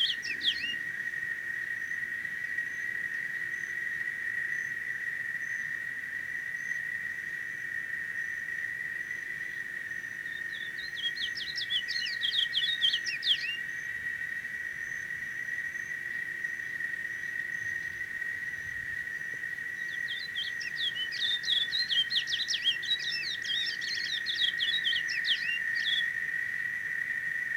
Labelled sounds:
Thick-billed Seed Finch (Sporophila funerea)
- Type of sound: song